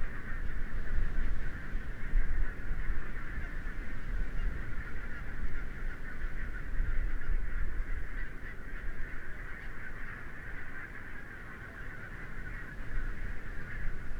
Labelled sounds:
Barnacle Goose (Branta leucopsis)